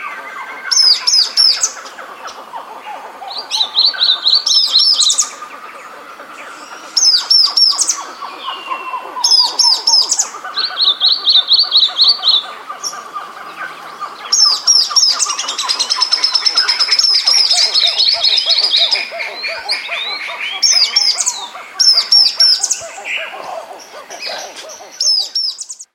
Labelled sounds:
Cherry-throated Tanager (Nemosia rourei)
- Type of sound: song